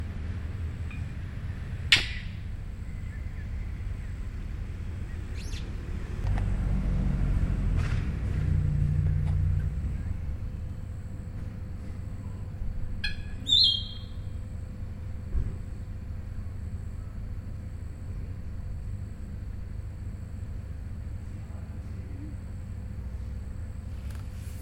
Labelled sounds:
Palm Cockatoo (Probosciger aterrimus)
- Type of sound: call
- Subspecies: aterrimus
- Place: Lockhart, Queensland, Australia
- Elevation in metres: 40
- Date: 2015-07-16 08:00